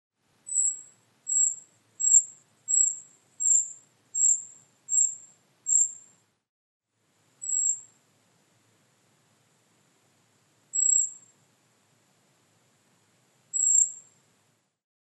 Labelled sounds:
Eurasian Treecreeper (Certhia familiaris)
- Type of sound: call
- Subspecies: macrodactyla
- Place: Mindelsee, Baden-Württemberg, Germany
- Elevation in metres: 400
- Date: 2010-10-07 15:20
- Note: Two fragments